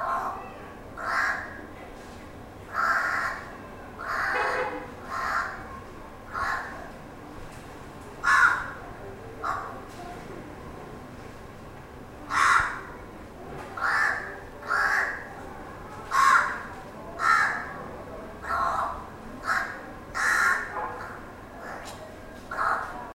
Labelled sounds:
House Crow (Corvus splendens)
- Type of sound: call